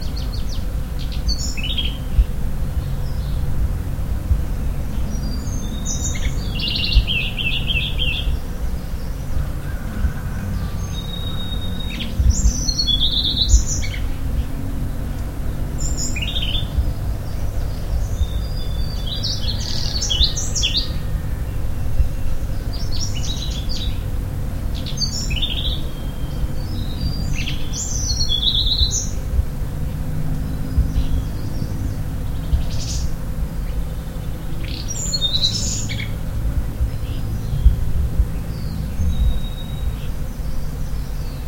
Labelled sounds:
Hill Blue Flycatcher (Cyornis whitei)
- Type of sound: song
- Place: Guangxi province, Yizhou, Beishanzhen, Shizi mountain, China
- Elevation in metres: 280
- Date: 2011-04-16